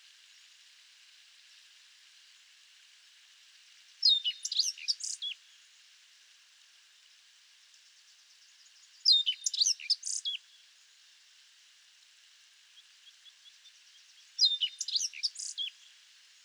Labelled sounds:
Orange-billed Nightingale-Thrush (Catharus aurantiirostris)
- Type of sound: song